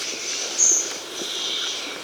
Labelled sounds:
Eyebrowed Thrush (Turdus obscurus)
- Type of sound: flight call
- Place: Road to Teplie Ozera, Irkutsk Oblast, Russian Federation
- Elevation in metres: 480
- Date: 2019-06-20 05:00